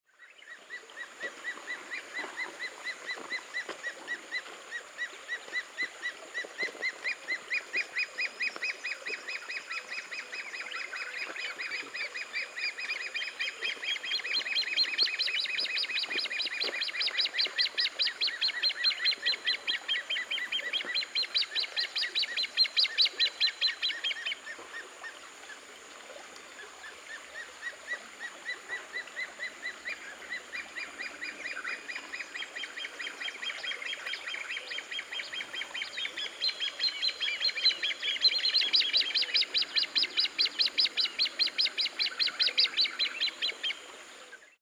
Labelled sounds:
African Pied Hornbill (Lophoceros fasciatus)
- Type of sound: song
- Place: Atewa Farmbush, Sagyimase, Ghana
- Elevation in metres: 300
- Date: 2017-11-13 09:05